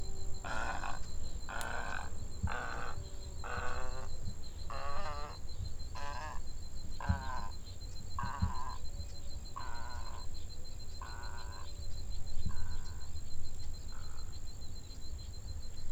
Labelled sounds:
Great Egret (Ardea alba)
- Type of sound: flight call
- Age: adult
- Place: Departamento Colón, Entre Ríos, Argentina
- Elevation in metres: 10
- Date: 2020-05-09 10:30